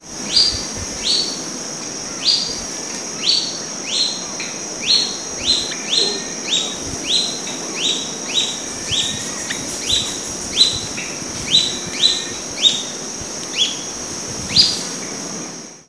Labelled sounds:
Olivaceous Woodcreeper (Sittasomus griseicapillus)
- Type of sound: song
- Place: Serra da Cantareira State Park. São Paulo, Brazil
- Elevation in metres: 800
- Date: 2013-01-19 08:00